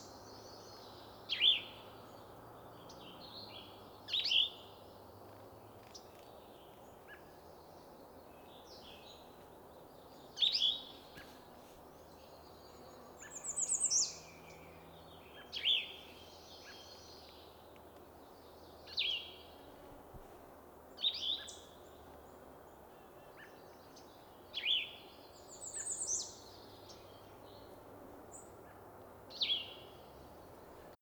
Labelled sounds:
Cassin's Vireo (Vireo cassinii)
- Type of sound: song